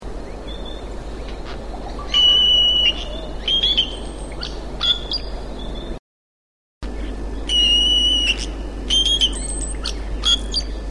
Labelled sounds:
Giant Cowbird (Molothrus oryzivorus)
- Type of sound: song
- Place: Miguelito, Cochabamba, Bolivia
- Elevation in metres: 1400
- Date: 1992-09-08
- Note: Two songs, which were recorded from the same bird